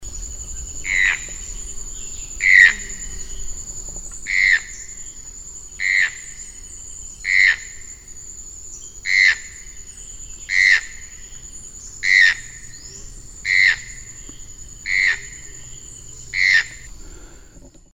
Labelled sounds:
Channel-billed Toucan (Ramphastos vitellinus)
- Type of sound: song
- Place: RPPN Estação Veracel, Porto Seguro, Bahia, Brazil
- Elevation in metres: 90
- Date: 2001-11-06 08:03
- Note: lowland restinga forest